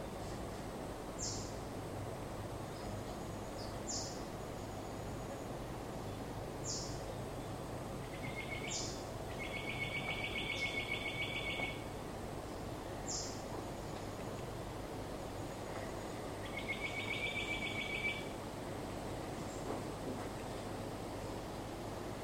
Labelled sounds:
Pied Monarch (Arses kaupi)
- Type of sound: call